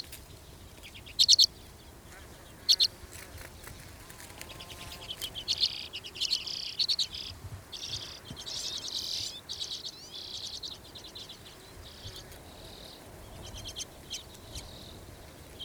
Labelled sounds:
Arctic Redpoll (Acanthis hornemanni)